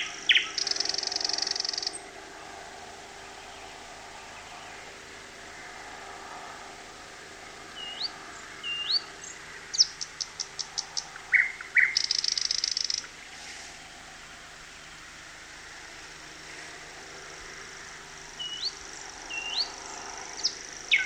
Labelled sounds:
Thrush Nightingale (Luscinia luscinia)
- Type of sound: song